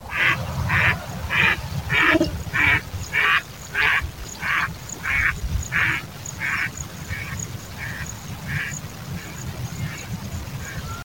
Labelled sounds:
Indian Spot-billed Duck (Anas poecilorhyncha)
- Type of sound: flight call
- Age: adult
- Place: Chennai, Kanchipuram, Tamil Nadu, India
- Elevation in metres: 10
- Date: 2020-08-03 09:00